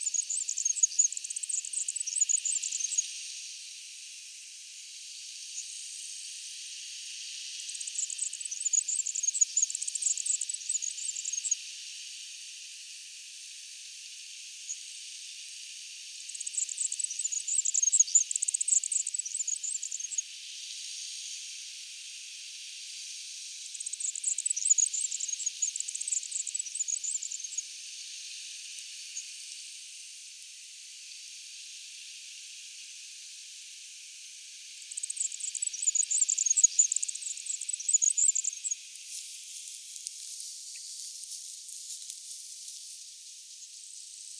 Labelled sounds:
Grasshopper Sparrow (Ammodramus savannarum)